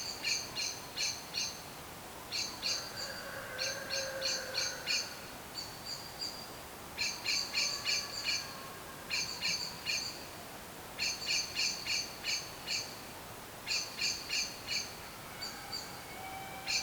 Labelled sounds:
Common Blackbird (Turdus merula)
- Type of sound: alarm call